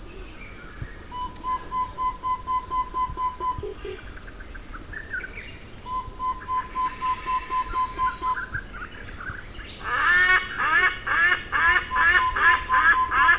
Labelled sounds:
White-spotted Flufftail (Sarothrura pulchra)
- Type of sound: song
- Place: Zika Forest (near Kisubi), Wakiso, Central Region, Uganda
- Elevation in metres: 1100
- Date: 2005-11-26 09:00
- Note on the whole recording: No modification. At the edge of Zika Forest, bordering to a swamp